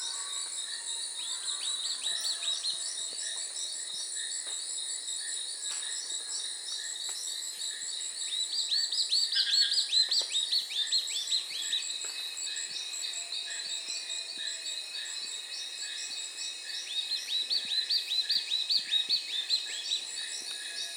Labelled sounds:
Spot-backed Antbird (Hylophylax naevius)
- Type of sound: song
- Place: Iturralde, Departamento de La Paz, Bolivia
- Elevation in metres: 360
- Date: 2017-11-10 18:00
- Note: Nice song, brings Coal Tit in memory! After playback, sorry. High pass 250 Hz, amplified, intervals not shortened